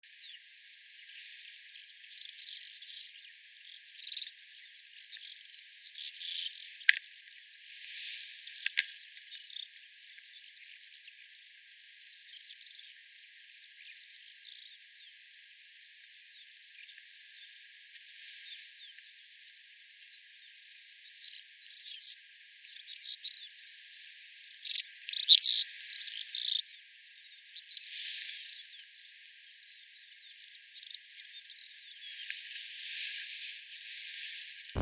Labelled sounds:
Calandra Lark (Melanocorypha calandra)
- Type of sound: flight call
- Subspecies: psammochroa
- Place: Aral District, Kyzylorda Province, Kazakhstan
- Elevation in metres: 100
- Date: 2014-04-29 07:30